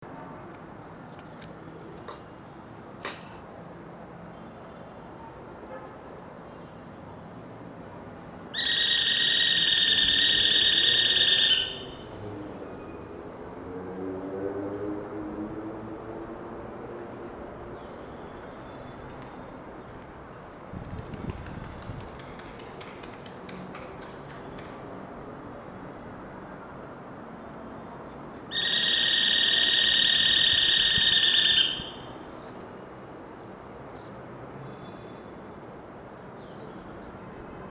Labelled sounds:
Black-necked Woodpecker (Colaptes atricollis)
- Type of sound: song
- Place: Ica, Ica, Ica, Peru
- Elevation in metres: 407
- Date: 2021-05-10 06:30